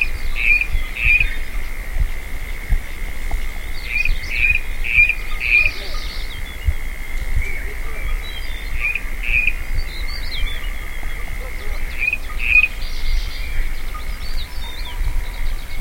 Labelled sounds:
Sichuan Bush Warbler (Locustella chengi)
- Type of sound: song